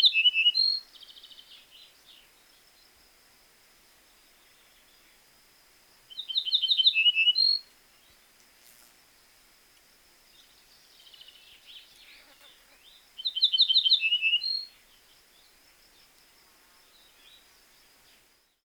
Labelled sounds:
Ortolan Bunting (Emberiza hortulana)
- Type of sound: song